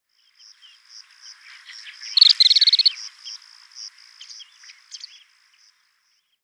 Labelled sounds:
Temminck's Stint (Calidris temminckii)
- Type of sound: flight call, taking off
- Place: Saintes-Maries-de-la-Mer, Bouches-du-Rhône, Provence-Alpes-Côte d'Azur, France
- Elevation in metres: 0
- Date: 2017-08-15 07:00